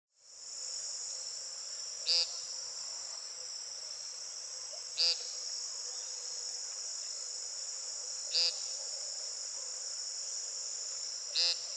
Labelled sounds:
American Woodcock (Scolopax minor)
- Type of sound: song
- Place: Research Road, Everglades National Park, Florida, United States
- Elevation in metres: 0
- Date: 2014-02-07 18:56
- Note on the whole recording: mostly sang from ground. flight display at 2:05 no confirmed breeding so far south in Florida, perhaps just a wintering bird?